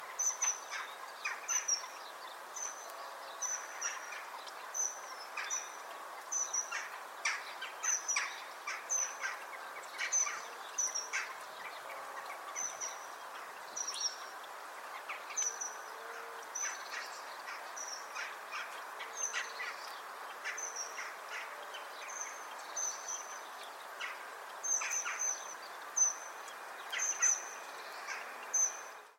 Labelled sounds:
Dunnock (Prunella modularis)
- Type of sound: call
- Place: Brederolaan, Eindhoven, Noord-Brabant, Netherlands
- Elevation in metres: 20
- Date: 2023-01-23 09:27